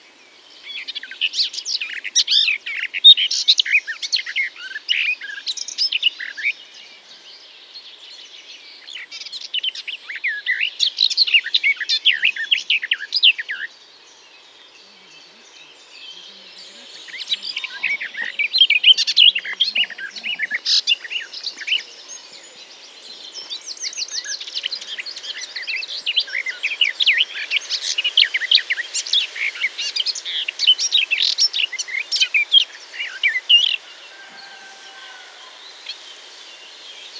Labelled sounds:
Garden Warbler (Sylvia borin)
- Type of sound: song
- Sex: male
- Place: Les Bréviaires, Yvelines, Île-de-France, France
- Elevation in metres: 170
- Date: 2018-04-28 07:00